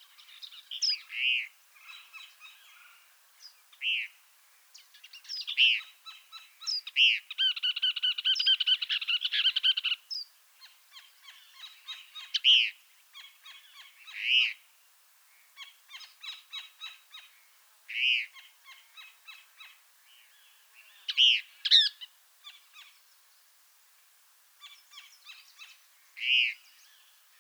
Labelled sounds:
Cassin's Kingbird (Tyrannus vociferans)